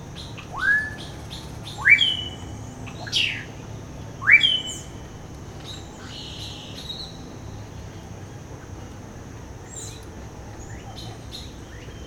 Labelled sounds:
Melodious Blackbird (Dives dives)